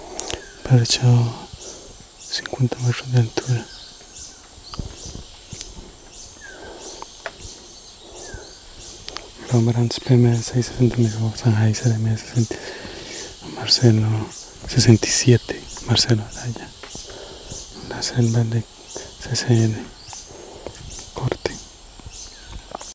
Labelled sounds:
Long-billed Hermit (Phaethornis longirostris)
- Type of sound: song